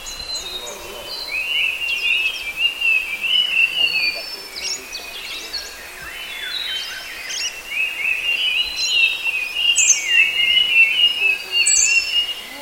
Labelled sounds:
Blue-fronted Blue Flycatcher (Cyornis hoevelli)
- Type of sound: song
- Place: Lore Lindu National Park, Sulawesi, Indonesia
- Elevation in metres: 1900
- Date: 2015-09-17 08:00